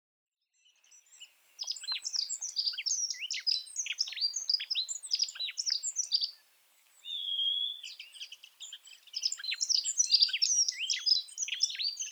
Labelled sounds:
Dunnock (Prunella modularis)
- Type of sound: song
- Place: Helgøya, Ringsaker, Hedmark, Norway
- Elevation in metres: 280
- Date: 2018-04-19 15:40